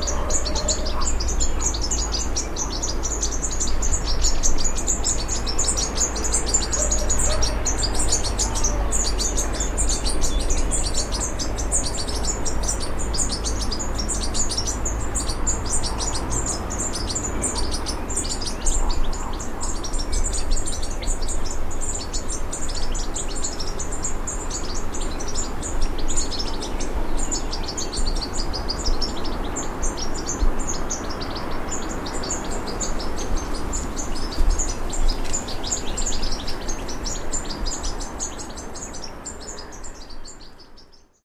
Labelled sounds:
European Goldfinch (Carduelis carduelis)
- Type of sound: call